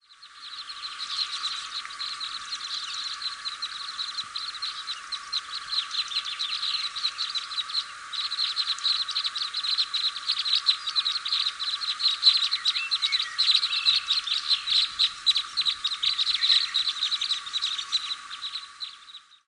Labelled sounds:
Red Crossbill (Loxia curvirostra)
- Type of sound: flight call
- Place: Gothenburg, Mölndal Municipality, Västra Götaland County, Sweden
- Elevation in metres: 80
- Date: 2022-06-17 05:30